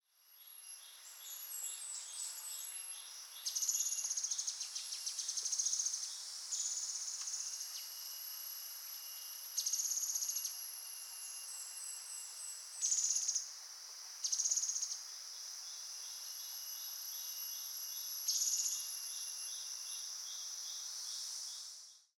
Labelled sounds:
Grey-headed Canary-flycatcher (Culicicapa ceylonensis)
- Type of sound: call
- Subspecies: antioxantha
- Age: adult
- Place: San Kala Khiri national park, Thailand
- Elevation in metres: 100
- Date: 2023-05-20 11:30